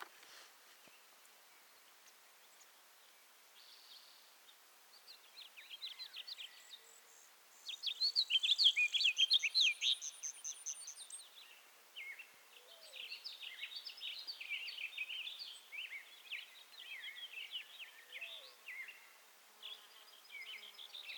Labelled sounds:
Brewer's Sparrow (Spizella breweri)
- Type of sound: song